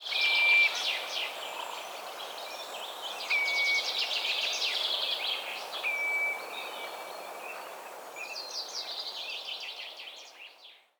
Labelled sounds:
Common Redshank (Tringa totanus)
- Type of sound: call
- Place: Östersundom, Helsinki, Uusimaa, Finland
- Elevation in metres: 0
- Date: 2021-04-25 10:05